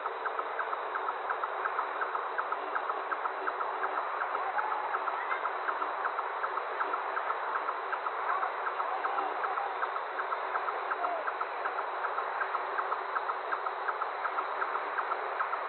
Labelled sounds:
Red-necked Nightjar (Caprimulgus ruficollis)
- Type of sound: song